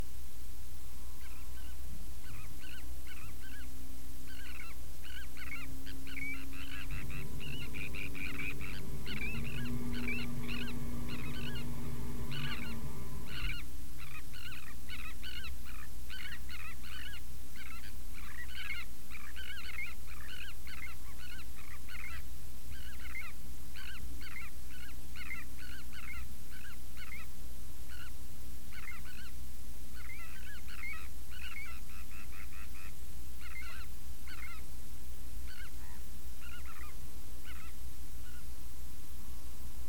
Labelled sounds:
Sandwich Tern (Thalasseus sandvicensis)
- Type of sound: flight call, nocturnal flight call
- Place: Great Britain (near Hunmanby), North Yorkshire, England, United Kingdom
- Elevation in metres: 60
- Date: 2020-06-16 23:21
- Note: Small flock moving c2mi inland, presumably disorientated in the fog